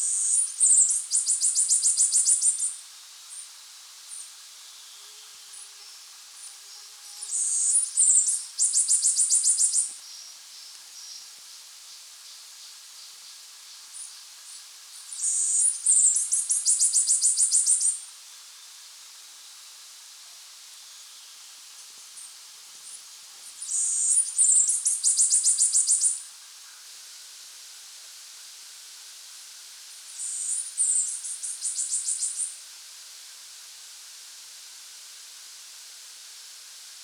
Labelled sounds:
Slate-colored Seedeater (Sporophila schistacea)